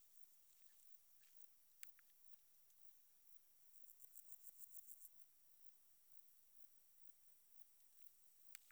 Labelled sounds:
Meadow Grasshopper (Pseudochorthippus parallelus)
- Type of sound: calling song
- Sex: male
- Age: adult
- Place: Grand Est, Haut-Rhin, Réserve naturelle des hautes chaumes du Rothenbach, Route des Crêtes, Wildenstein, Thann-Guebwiller, France
- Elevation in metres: 1243
- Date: 2022-07-26